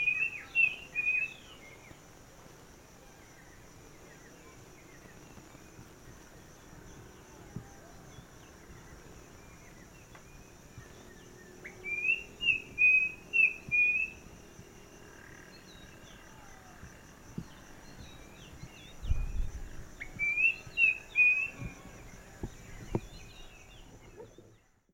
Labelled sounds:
Klaas's Cuckoo (Chrysococcyx klaas)
- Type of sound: song